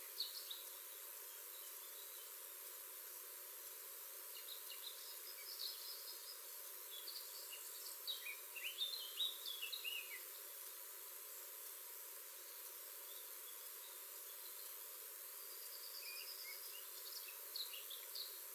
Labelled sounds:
Eurasian Blackcap (Sylvia atricapilla)
- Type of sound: song